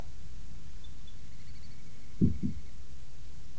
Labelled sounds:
Little Grebe (Tachybaptus ruficollis)
- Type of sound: flight call, nocturnal flight call
- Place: Great Britain (near Hunmanby), North Yorkshire, England, United Kingdom
- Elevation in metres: 60
- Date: 2020-04-04 02:26